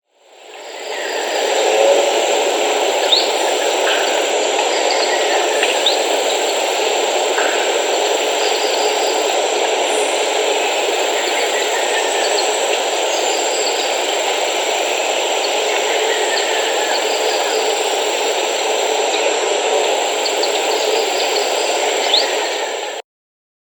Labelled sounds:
Great-billed Kingfisher (Pelargopsis melanorhyncha)
- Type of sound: call
- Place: Kulisusu Utara, Kabupaten Buton Utara, Sulawesi Tenggara, Indonesia
- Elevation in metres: 40
- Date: 2016-07-14
- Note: Extracted from a large soundscape track, attempted to remove background hiss, but individual too distant in the recording. Confirmed vocalisation by observing individual Great-billed Kingfishers calling in the same location. The call is repeated 4 times in this recording